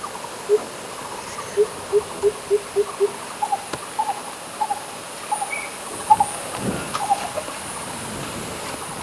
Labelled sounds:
Lesser Coucal (Centropus bengalensis)
- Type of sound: song
- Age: adult
- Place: Taiwan, Hualien County, Taiwan Province
- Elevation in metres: 280
- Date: 2021-05-18 11:30